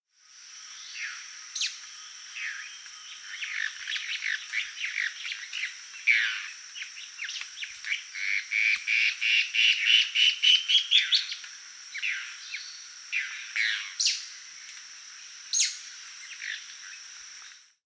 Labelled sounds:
Dusky-throated Antshrike (Thamnomanes ardesiacus)
- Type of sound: call, song
- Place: Pantiacolla Lodge, Madre de Dios, Peru
- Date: 2009-07-28 07:30
- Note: ID certainty 100%. (Archiv. tape 545 side A track 124 seq. A)